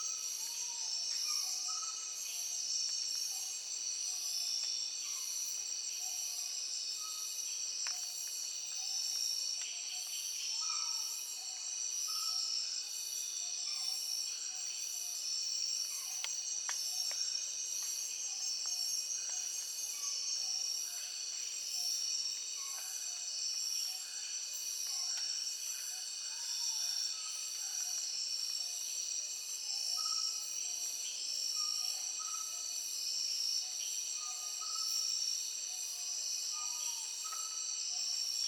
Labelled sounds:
Reddish Scops Owl (Otus rufescens)
- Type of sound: call
- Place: Rainforest Discovery Center, Sepilok, Sabah, Borneo, Malaysia
- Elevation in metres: 20
- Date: 2022-09-11 21:08